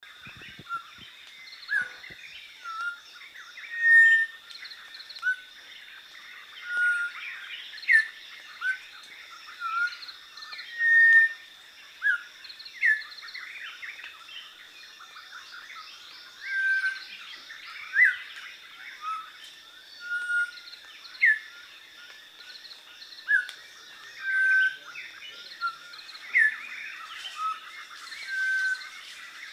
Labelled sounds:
Brown Illadopsis (Illadopsis fulvescens)
- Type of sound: song
- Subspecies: ugandae
- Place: Primate Lodge, Kibale Forest National Park, Uganda
- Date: 2010-06-23 6:57
- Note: same bird as 63058; identified by Josh Engel as Illadopsis fulvescens and corrected as such (after earlier entry as Cossypha natalensis)